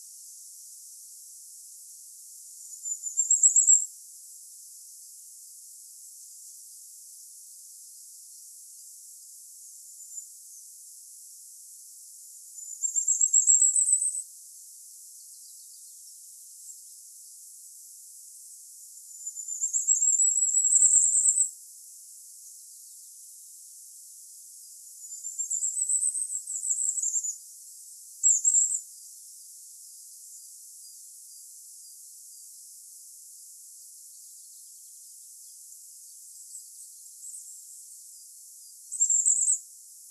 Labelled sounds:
Common Firecrest (Regulus ignicapilla)